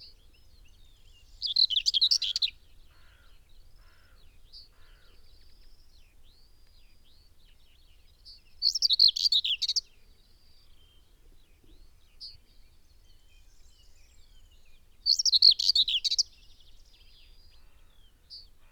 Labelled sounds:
Common Whitethroat (Curruca communis)
- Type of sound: song